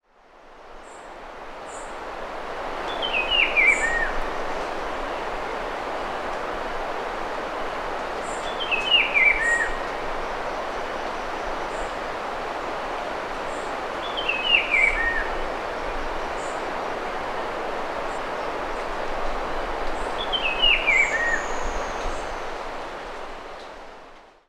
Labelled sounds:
Black-billed Peppershrike (Cyclarhis nigrirostris)
- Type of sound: song
- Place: La Mesenia, Colombia
- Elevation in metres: 2000